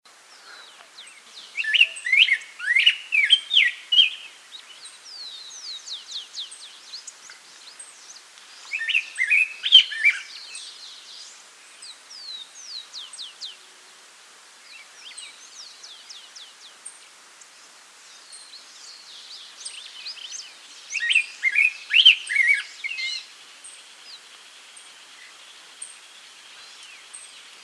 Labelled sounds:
Black-backed Grosbeak (Pheucticus aureoventris)
- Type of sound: song
- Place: Tunal, Comarapa, Santa Cruz, Bolivia
- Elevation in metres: 1720
- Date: 2021-02-20 18:00
- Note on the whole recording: DCB 824-9